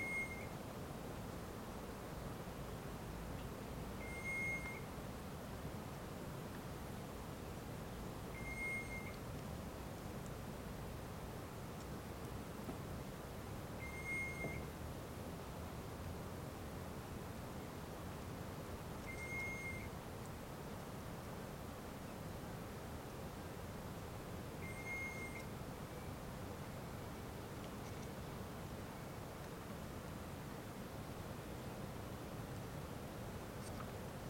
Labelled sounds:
Bicolored Antpitta (Grallaria rufocinerea)